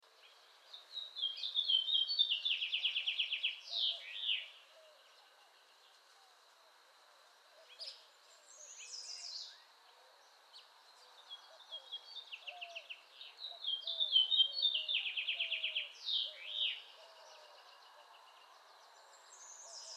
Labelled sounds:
House Finch (Haemorhous mexicanus)
- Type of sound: song
- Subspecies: frontalis
- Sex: male
- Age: adult
- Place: Duncan Birding Trail, Greenlee County, Arizona, United States
- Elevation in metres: 1000
- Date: 2018-06-01 07:42
- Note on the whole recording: two birds from inside a tall cottonwood tree